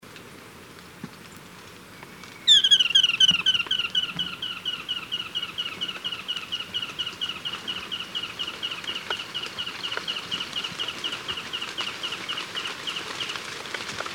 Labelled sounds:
Chusquea Tapaculo (Scytalopus parkeri)
- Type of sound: song, song nv
- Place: Ecuador Loja: Cajanuma, Ecuador
- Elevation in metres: 2900
- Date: 1991-02-02 09:00